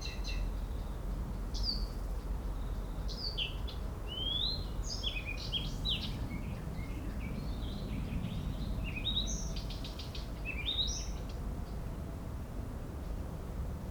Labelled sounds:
Blyth's Reed Warbler (Acrocephalus dumetorum)
- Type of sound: song